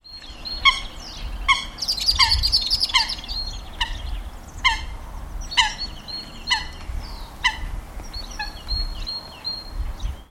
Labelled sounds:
Eurasian Coot (Fulica atra)
- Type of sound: call
- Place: Villeneuve, Aigle, Vaud, Switzerland
- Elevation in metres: 380
- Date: 2015-03-17 16:33